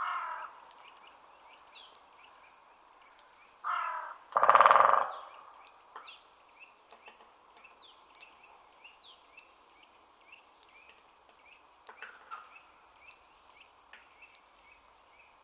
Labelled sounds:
Great Spotted Woodpecker (Dendrocopos major)